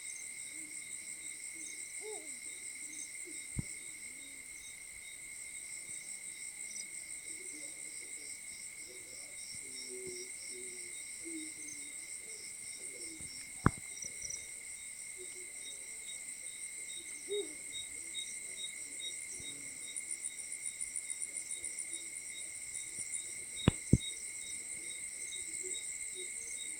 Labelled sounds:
Greyish Eagle-Owl (Bubo cinerascens)
- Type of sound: song